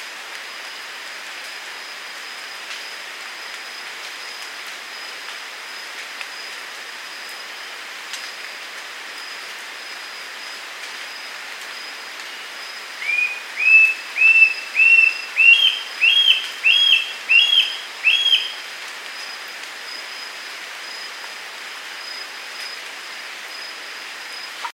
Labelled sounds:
Coppery-chested Jacamar (Galbula pastazae)
- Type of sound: call